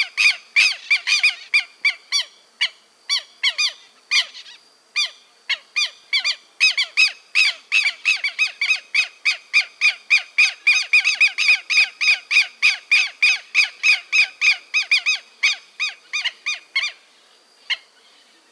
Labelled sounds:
Southern Lapwing (Vanellus chilensis)
- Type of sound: call